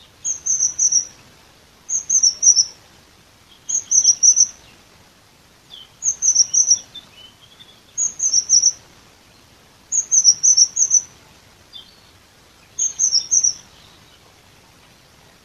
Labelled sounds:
Long-tailed Tit (Aegithalos caudatus)
- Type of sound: alarm call